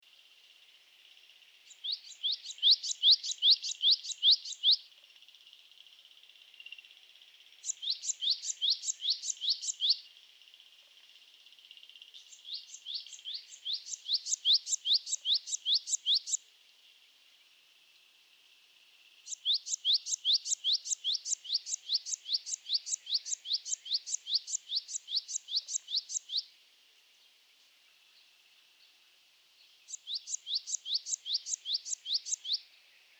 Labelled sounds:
Great Tit (Parus major)
- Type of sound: song
- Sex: male
- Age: adult
- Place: Yexie, Songjiang, Shanghai, China
- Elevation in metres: 0
- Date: 2022-03-05 09:05